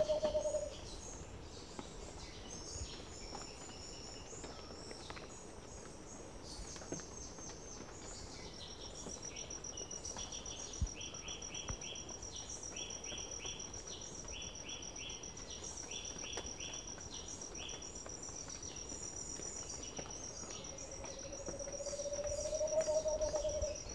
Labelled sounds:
Scaled Antpitta (Grallaria guatimalensis)
- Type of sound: song